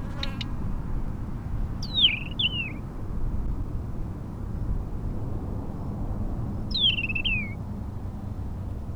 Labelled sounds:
Desert Wheatear (Oenanthe deserti)
- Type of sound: call, song
- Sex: male
- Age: adult
- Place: Tizgaghine, Province d'Errachidia, Drâa-Tafilalet, Morocco
- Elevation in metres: 1000
- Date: 2024-03-10 12:30
- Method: in the hand